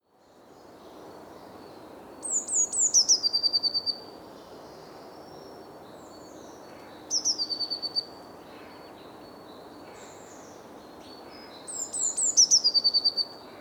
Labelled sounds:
Eurasian Blue Tit (Cyanistes caeruleus)
- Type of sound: song
- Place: ROD Browarnik (near Tychy), Tychy, śląskie, Poland
- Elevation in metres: 260
- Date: 2021-02-25 09:55